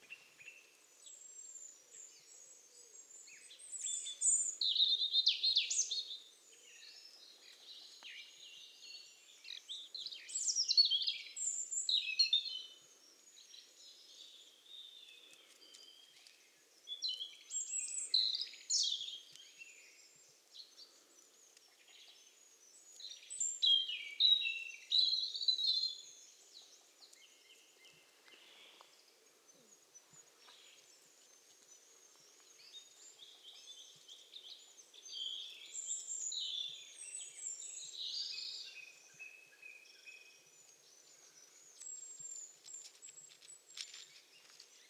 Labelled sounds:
Hazel Grouse (Tetrastes bonasia)
- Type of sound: song
- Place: Bellefontaine, Jura, Bourgogne-Franche-Comté, France
- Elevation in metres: 1200
- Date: 2021-03-30 10:00